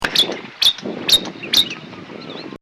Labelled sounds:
Red-faced Cisticola (Cisticola erythrops)
- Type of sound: call
- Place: Akagera National Park, Rwanda
- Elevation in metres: 1411
- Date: 2009-09-20 09:40